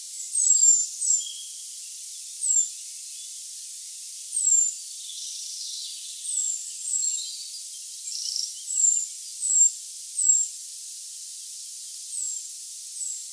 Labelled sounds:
European Robin (Erithacus rubecula)
- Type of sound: alarm call